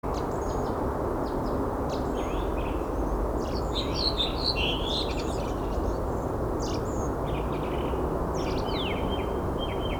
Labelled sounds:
Redwing (Turdus iliacus)
- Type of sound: song
- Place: Cheboksary, Gorod Cheboksary, Chuvashia, Russian Federation
- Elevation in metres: 190
- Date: 2018-05-11 08:00